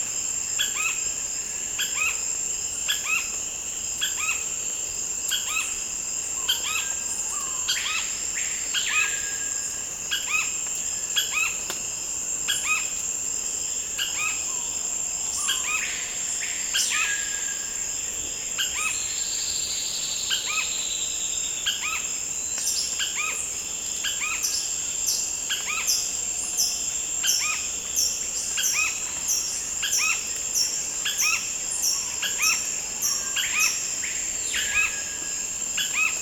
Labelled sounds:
Ruddy Spinetail (Synallaxis rutilans)
- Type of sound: song
- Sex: male
- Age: adult
- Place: Zintete Lodge, Sipaliwini, Suriname
- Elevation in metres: 70